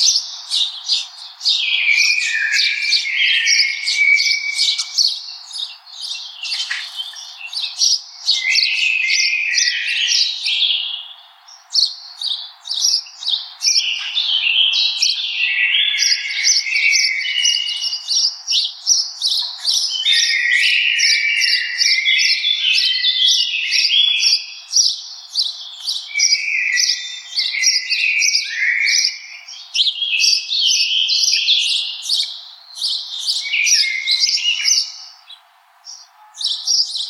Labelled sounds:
House Sparrow (Passer domesticus)
- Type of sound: call